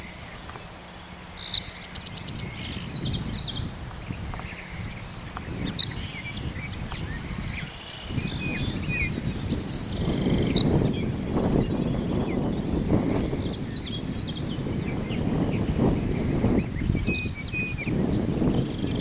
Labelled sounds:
Henslow's Sparrow (Centronyx henslowii)
- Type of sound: song
- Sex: male
- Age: adult
- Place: Ross Township (near Ross), Butler County, Ohio, United States
- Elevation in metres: 180
- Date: 2023-05-09 10:32
- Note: Bird teed up on bare twig of seedling in field of medium tall grass with scattered seedlings, saplings and small trees